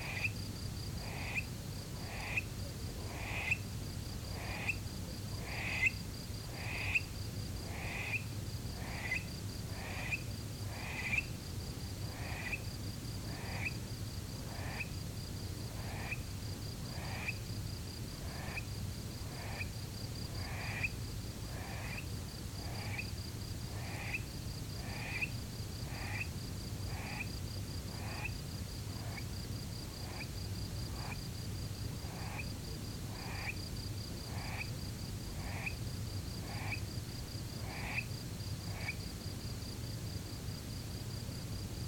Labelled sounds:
Eurasian Stone-curlew (Burhinus oedicnemus)
- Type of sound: song